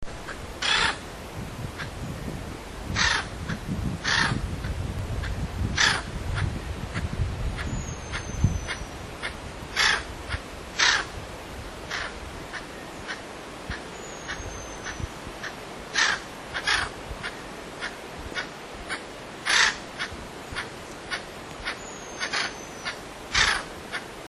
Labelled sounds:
Blue-banded Toucanet (Aulacorhynchus coeruleicinctis)
- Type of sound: song
- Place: Pillahuata, Manu Road, Peru
- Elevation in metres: 2470
- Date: 2006-04-27 12:00